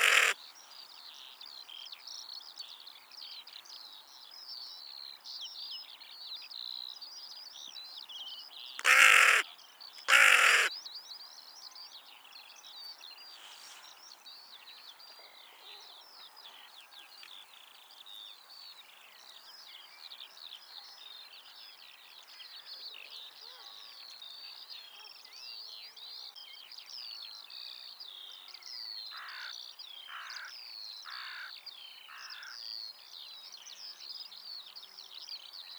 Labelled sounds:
Hooded Crow (Corvus cornix)
- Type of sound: call